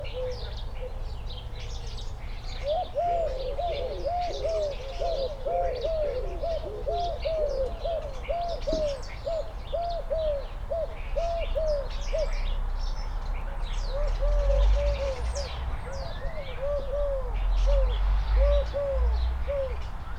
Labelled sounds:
Eurasian Collared Dove (Streptopelia decaocto)
- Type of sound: call, song
- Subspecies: decaocto
- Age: adult
- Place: Ryedale District, (near Helperthorpe), North Yorkshire, England, United Kingdom
- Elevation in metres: 80
- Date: 2020-01-10 08:05
- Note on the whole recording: Collared dove song ... SASS ... not filtered ... background noise